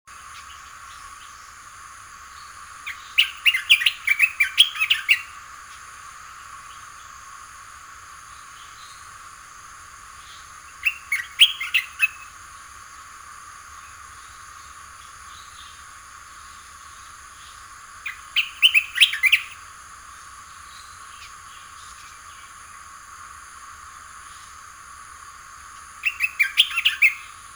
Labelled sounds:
Olive-winged Bulbul (Pycnonotus plumosus)
- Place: Singapore town, Singapore
- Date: 2005-01-09